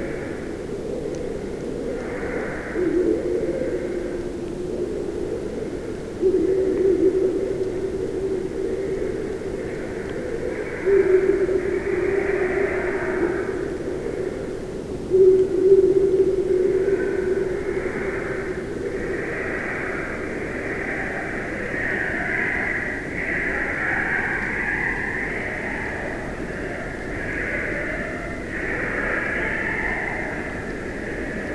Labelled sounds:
Ural Owl (Strix uralensis)